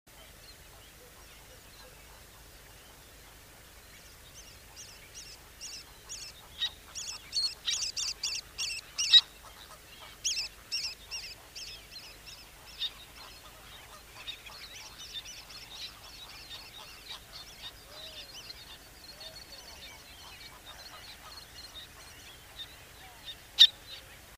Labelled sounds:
Little Tern (Sternula albifrons)
- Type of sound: begging call, flight call
- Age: juvenile
- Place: salinas de bonanza, sanlúcar de barrameda, cádiz, andalucía, Spain
- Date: 2016-08-07